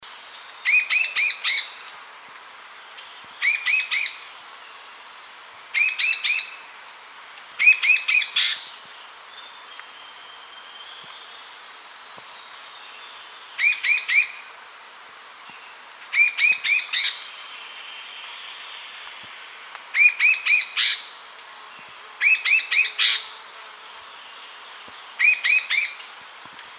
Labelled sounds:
Guianan Warbling Antbird (Hypocnemis cantator)
- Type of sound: call
- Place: Iwokrama Forest, Guyana
- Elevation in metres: 90
- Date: 2006-11-21 06:40
- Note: Guianan Warbling-Antbird